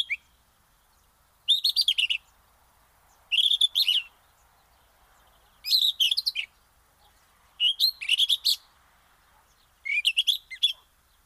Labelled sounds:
Rufous-tailed Scrub Robin (Cercotrichas galactotes)
- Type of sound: song